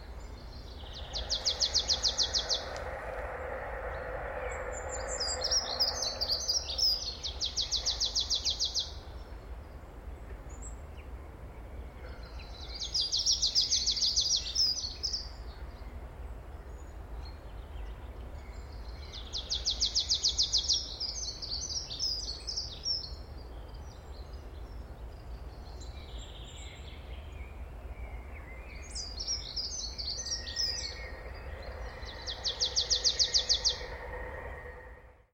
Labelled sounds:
Marsh Tit (Poecile palustris)
- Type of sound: song